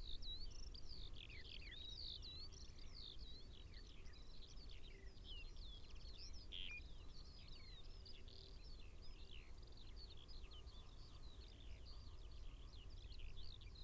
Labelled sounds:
Eurasian Skylark (Alauda arvensis)
- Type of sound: song